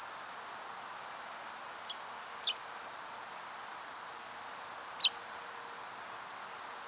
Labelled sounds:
Tawny Pipit (Anthus campestris)
- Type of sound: flight call
- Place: Amersfoort, Amersfoort, Utrecht, Netherlands
- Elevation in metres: 30
- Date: 2023-08-28 09:22
- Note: during migration counting on Telpost Hazewater